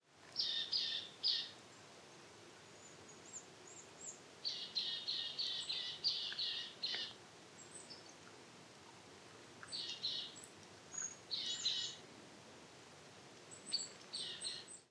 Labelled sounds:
Grey-headed Chickadee (Poecile cinctus)
- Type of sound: call
- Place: Vindeln, Vindeln Municipality, Västerbottens län, Sweden
- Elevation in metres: 170
- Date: 2022-11-08 09:00